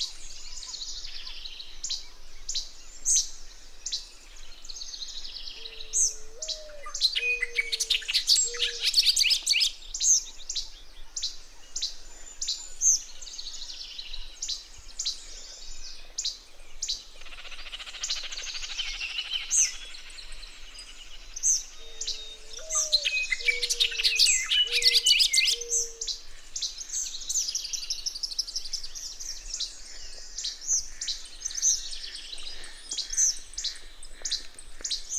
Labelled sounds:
Bobolink (Dolichonyx oryzivorus)
- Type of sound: song